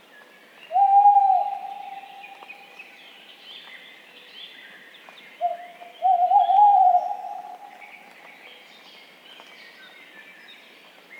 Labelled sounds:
Tawny Owl (Strix aluco)
- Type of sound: song